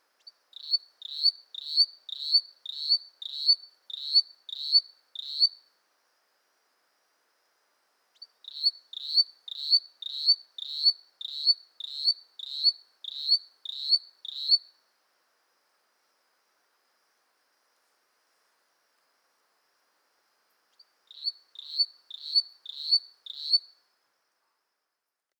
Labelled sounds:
Dalat Bush Warbler (Locustella idonea)
- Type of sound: song